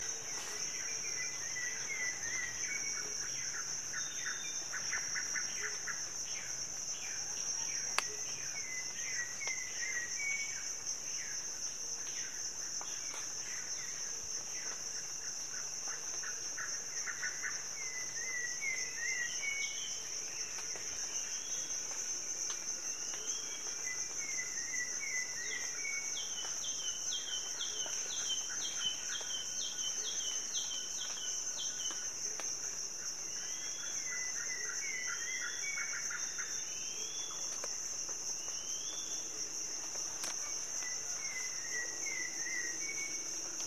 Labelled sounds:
Blue-shouldered Robin-Chat (Cossypha cyanocampter)
- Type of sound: song
- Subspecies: cyanocampter
- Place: Forêt classée de Yapo, Lagunes District, Ivory Coast
- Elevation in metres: 70
- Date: 2020-01-16 09:00
- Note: Secondary forest quite heavily degraded